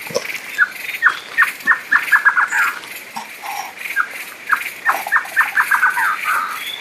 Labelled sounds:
Silvery-cheeked Antshrike (Sakesphorus cristatus)
- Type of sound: song
- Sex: male
- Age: adult
- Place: Botumirim, Minas Gerais, Brazil
- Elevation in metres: 950
- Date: 2020-01-13 8:12